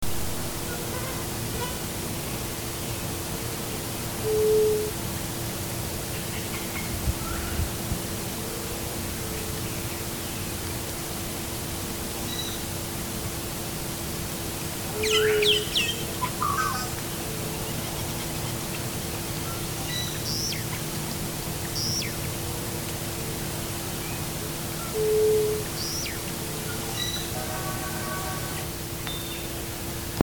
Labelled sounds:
White-tipped Dove (Leptotila verreauxi)
- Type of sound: song
- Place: Cerro Blanco Reserva, Guayas, Ecuador
- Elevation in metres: 340
- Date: 1997-02-28 07:30